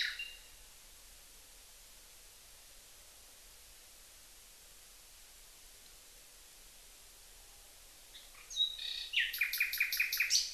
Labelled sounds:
Common Nightingale (Luscinia megarhynchos)
- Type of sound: song